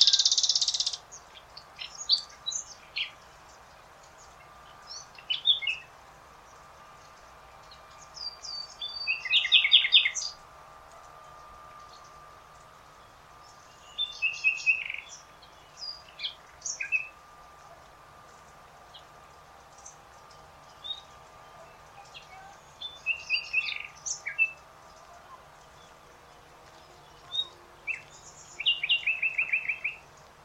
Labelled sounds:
Common Nightingale (Luscinia megarhynchos)
- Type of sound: song